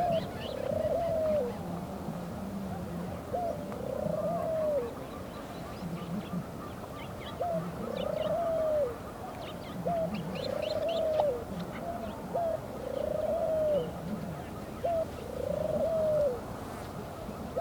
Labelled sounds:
Scissor-tailed Kite (Chelictinia riocourii)